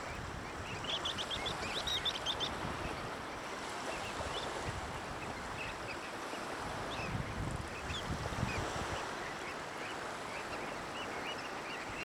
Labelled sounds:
Dunlin (Calidris alpina)
- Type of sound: call
- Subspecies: hudsonia
- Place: Glynn, Georgia, United States
- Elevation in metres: 0
- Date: 2011-11-22 16:41
- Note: Background noise: ocean